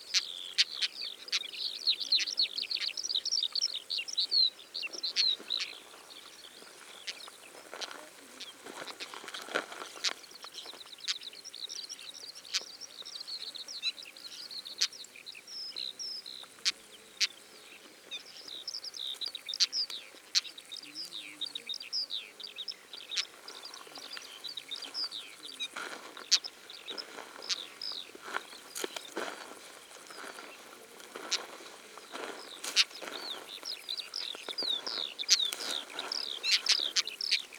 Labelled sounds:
Pied Wheatear (Oenanthe pleschanka)
- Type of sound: flight call